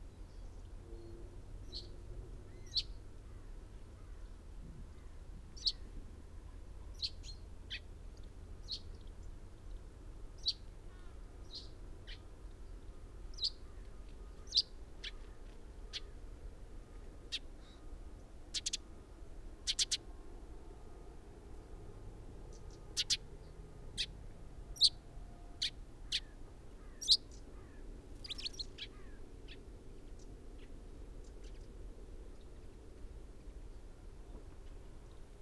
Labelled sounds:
Eurasian Tree Sparrow (Passer montanus)
- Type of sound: call